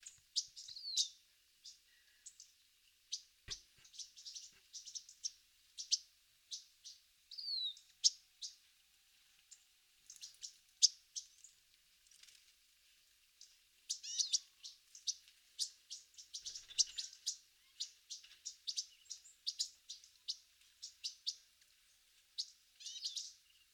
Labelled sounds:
Audubon's Warbler (Setophaga auduboni)
- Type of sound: call
- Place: Cabañas Terrasas de la Tierra, San Sebastián Río Hondo, San Mateo Río Hondo, Oaxaca, Mexico
- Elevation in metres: 2300
- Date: 2020-12-15 08:00